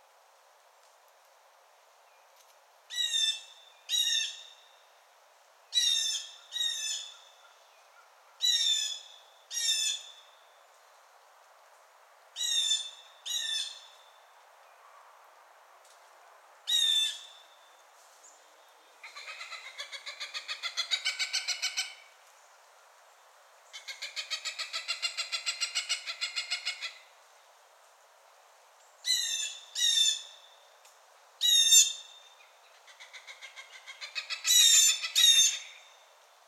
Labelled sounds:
Cooper's Hawk (Accipiter cooperii)
- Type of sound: call